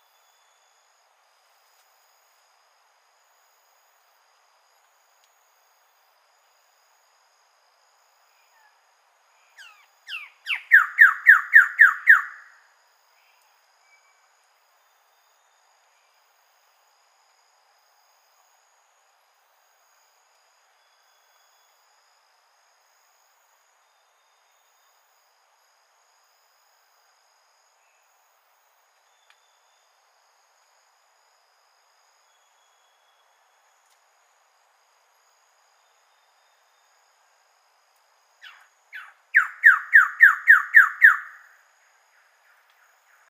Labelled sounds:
Wilson's Bird-of-paradise (Diphyllodes respublica)
- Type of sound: song